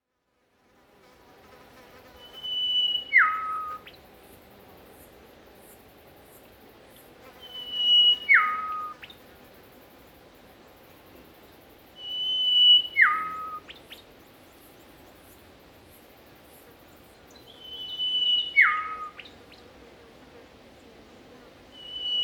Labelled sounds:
Olive Whistler (Pachycephala olivacea)
- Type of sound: song
- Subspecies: macphersoniana
- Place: New England National Park, New South Wales, Australia
- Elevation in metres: 1600
- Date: 2015-12-09 15:30